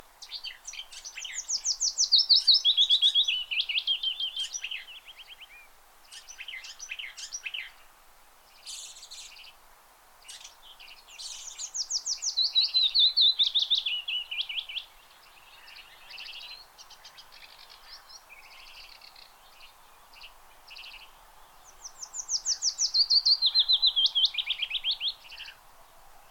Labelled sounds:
Willow Warbler (Phylloscopus trochilus)
- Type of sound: song
- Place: Mścichy, Gmina Radziłów, grajewski, podlaskie, Poland
- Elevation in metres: 100
- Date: 2019-04-30 12:00